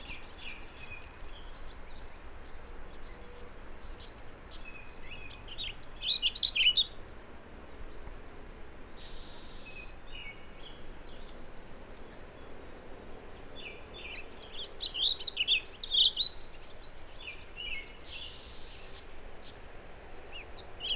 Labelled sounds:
Warbling Vireo (Vireo gilvus)